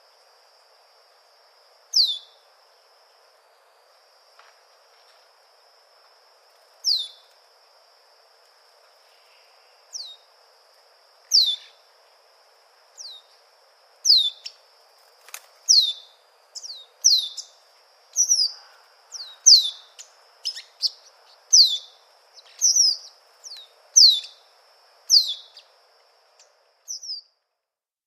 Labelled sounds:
Blue-and-white Swallow (Pygochelidon cyanoleuca)
- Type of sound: flight call